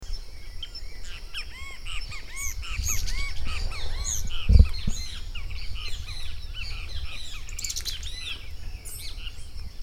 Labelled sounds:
Great Kiskadee (Pitangus sulphuratus)
- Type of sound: song
- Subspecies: argentinus
- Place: Forestal Belga (Cruce Caballero), San Pedro, Misiones, Argentina
- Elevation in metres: 420
- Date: 2019-10-21 10:00
- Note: BLL537-04 "AVES ARGENTINAS/AOP Inventario Fauna"